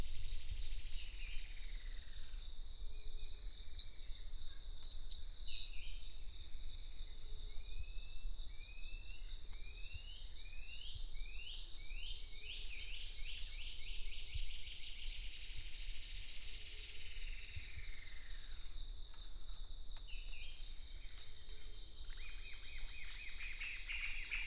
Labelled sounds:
Scaled Antbird (Drymophila squamata)
- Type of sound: song
- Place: Mata do Passarinho, nr. Macarani, Bahia/Minas Gerais border, Brazil
- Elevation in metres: 800
- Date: 2016-03-24 07:00
- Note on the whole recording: 1 ind, foraging w occ song. Foraging under 1 metre in closed canopy understory. 2 cuts, as bird moved away from me, I put recorder on pause and got closer